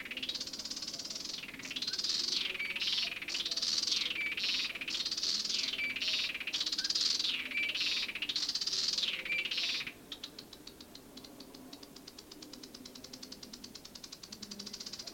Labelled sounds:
Apolinar's Wren (Cistothorus apolinari)
- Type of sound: duet